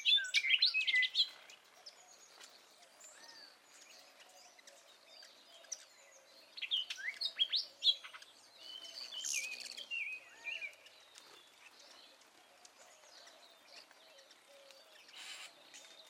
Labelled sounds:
Hooded Oriole (Icterus cucullatus)
- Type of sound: song